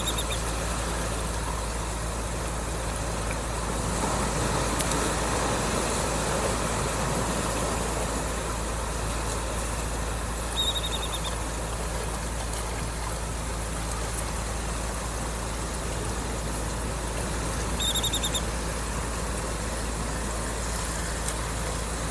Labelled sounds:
Eurasian Whimbrel (Numenius phaeopus)
- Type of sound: begging call